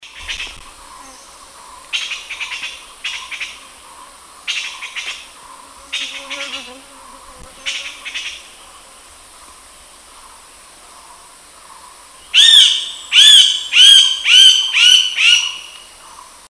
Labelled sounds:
Bay Woodpecker (Blythipicus pyrrhotis)
- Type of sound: call, song
- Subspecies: cameroni
- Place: Kaeng Krachan National Park, KM 26-29, Phetchaburi, Thailand
- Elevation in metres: 750
- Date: 2012-01-25
- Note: flew across the road from where it had been feeding then called and sang